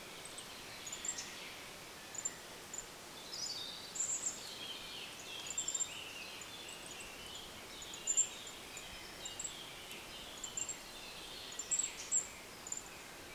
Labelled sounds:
Common Firecrest (Regulus ignicapilla)